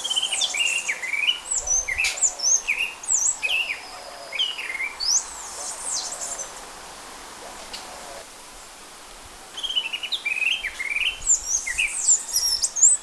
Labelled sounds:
Grey Trembler (Cinclocerthia gutturalis)
- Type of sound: song